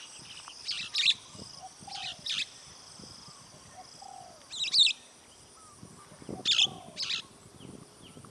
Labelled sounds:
Great Myna (Acridotheres grandis)
- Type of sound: flight call
- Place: Tambon Bang Kacha, Amphoe Mueang Chanthaburi, Chang Wat Chanthaburi, Thailand
- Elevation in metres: 0
- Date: 2019-08-19 10:24